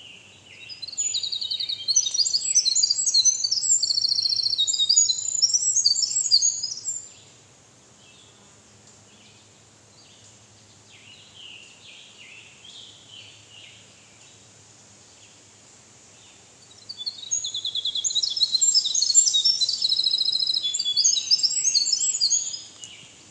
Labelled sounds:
Winter Wren (Troglodytes hiemalis)
- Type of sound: song